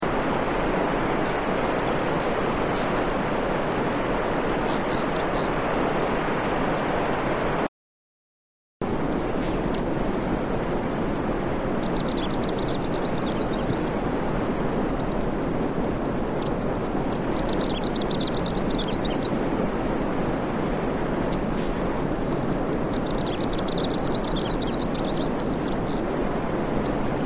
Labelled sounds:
Scaled Metaltail (Metallura aeneocauda)
- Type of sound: call, song
- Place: Obrajes, 40 minutes downstream from Pelechuco, La Paz, Bolivia
- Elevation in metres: 3300
- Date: 1994-01-19 7:00
- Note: Consists of two parts, taped with an interval of less than a minute . Inside the big ruin